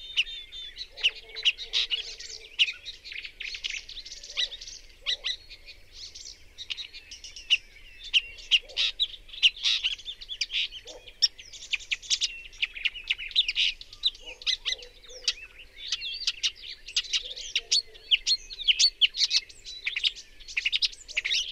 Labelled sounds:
Marsh Warbler (Acrocephalus palustris)
- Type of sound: song